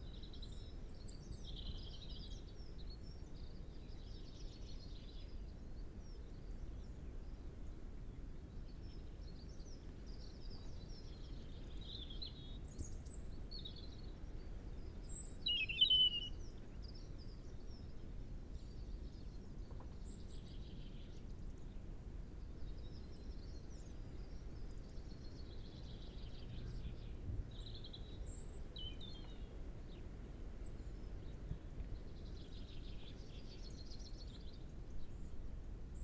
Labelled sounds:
European Robin (Erithacus rubecula)
- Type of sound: song